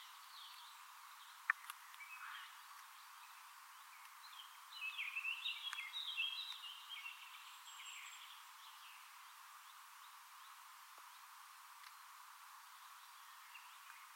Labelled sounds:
Eurasian Blackcap (Sylvia atricapilla)
- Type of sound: song